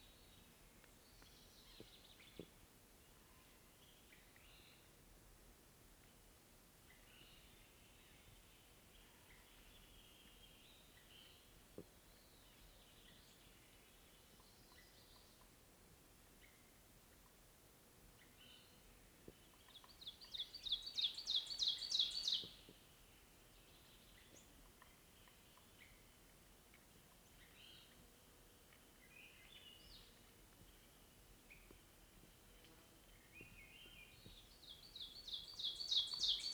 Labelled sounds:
Ovenbird (Seiurus aurocapilla)
- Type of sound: song